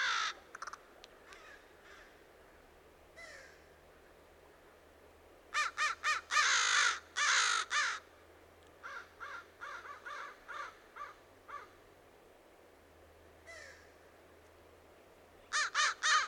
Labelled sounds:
American Crow (Corvus brachyrhynchos)
- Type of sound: call